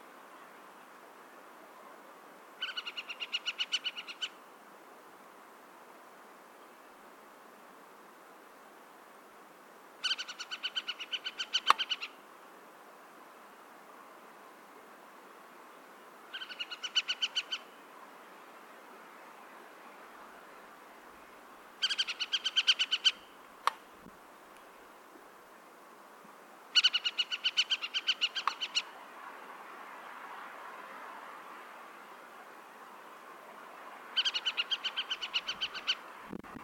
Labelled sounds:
Hen Harrier (Circus cyaneus)
- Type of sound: alarm call